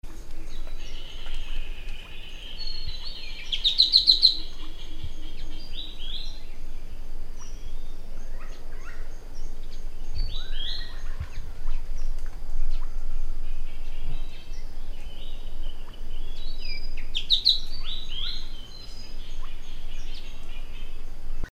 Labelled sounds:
Scaly-crowned Babbler (Malacopteron cinereum)
- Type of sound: call
- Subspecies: indochinense
- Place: Seima Biodiversity Conservation Area - ONP Trail, Cambodia
- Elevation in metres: 150
- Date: 2012-03-19 10:15
- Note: Same bird(s) as in XC100455: two birds in subcanopy of a tree in mostly bamboo-dominated area. Response to playback